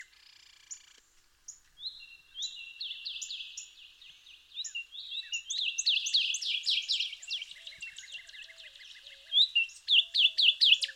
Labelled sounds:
Northern Cardinal (Cardinalis cardinalis)
- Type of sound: song
- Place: Ahome, Sinaloa, Mexico
- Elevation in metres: 50
- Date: 2020-03-14 08:30